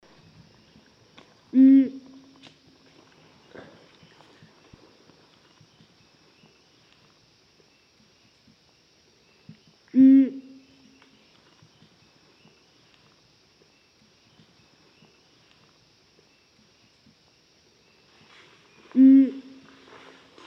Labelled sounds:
Vermiculated Fishing Owl (Scotopelia bouvieri)
- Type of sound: song
- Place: Kalwelwa (main forst), Northwestern Province, Zambia
- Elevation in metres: 1400
- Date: 2021-12-13